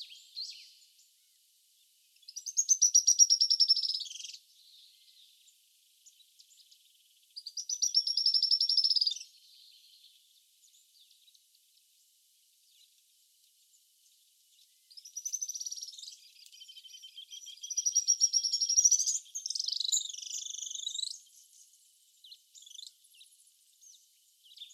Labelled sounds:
Bolivian Spinetail (Cranioleuca henricae)